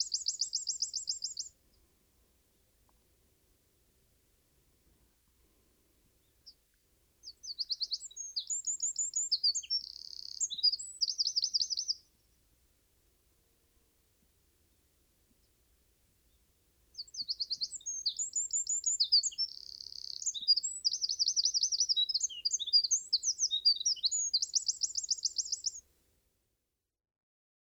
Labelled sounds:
Eurasian Wren (Troglodytes troglodytes)
- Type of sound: song